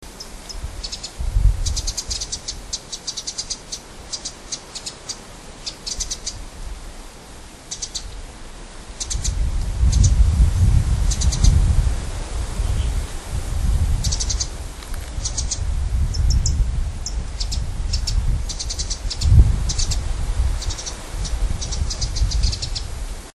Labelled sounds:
Black-bellied Sunbird (Cinnyris nectarinioides)
- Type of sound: call
- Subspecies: nectarinioides
- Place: Sagala Lodge, Tsavo West, Kenya
- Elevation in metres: 540
- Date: 2011-01-26 16:00
- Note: female calls